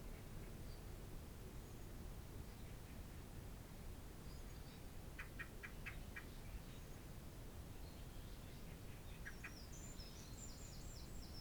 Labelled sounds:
Barn Swallow (Hirundo rustica)
- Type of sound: call